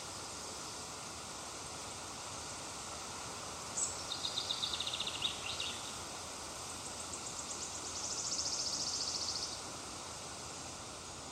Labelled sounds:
Wood Warbler (Phylloscopus sibilatrix)
- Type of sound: song